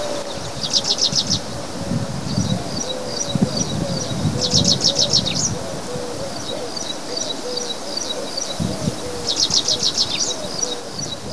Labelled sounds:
Dead Sea Sparrow (Passer moabiticus)
- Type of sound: call
- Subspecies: moabiticus
- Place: Emek HaMayanot, Yizrael, North District, Israel
- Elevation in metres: -240
- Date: 2018-03-29 10:00